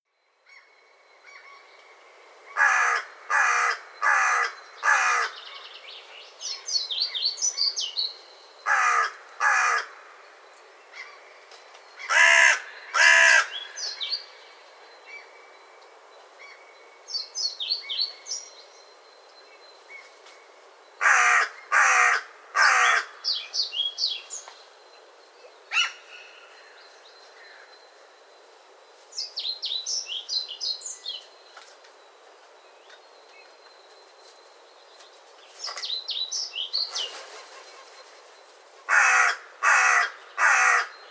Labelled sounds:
Hooded Crow (Corvus cornix)
- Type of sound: call
- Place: Enonkoski kirkonkylä, Southern Savonia, Finland
- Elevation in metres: 80
- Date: 2017-06-14 04:20